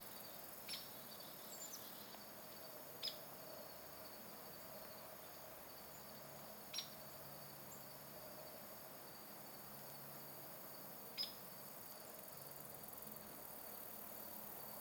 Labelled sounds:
Hairy Woodpecker (Leuconotopicus villosus)
- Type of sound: call
- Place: Iowa Park, Wichita County, Texas, United States
- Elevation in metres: 320
- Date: 2022-09-18 09:00